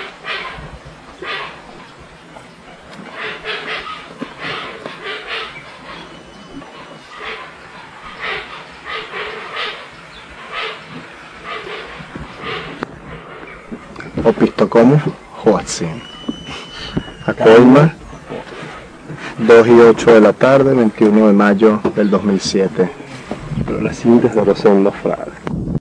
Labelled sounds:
Hoatzin (Opisthocomus hoazin)